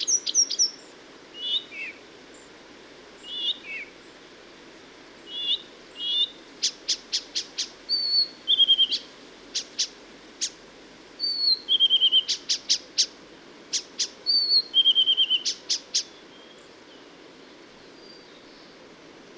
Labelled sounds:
Blyth's Reed Warbler (Acrocephalus dumetorum)
- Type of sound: song